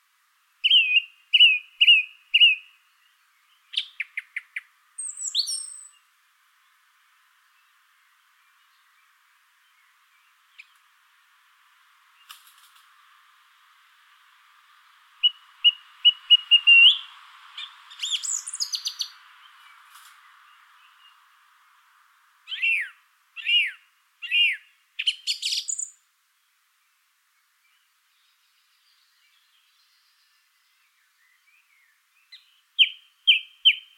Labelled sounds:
Song Thrush (Turdus philomelos)
- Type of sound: song